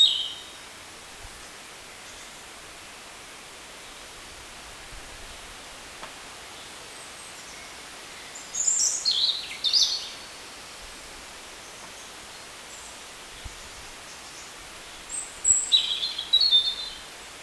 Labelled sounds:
European Robin (Erithacus rubecula)
- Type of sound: song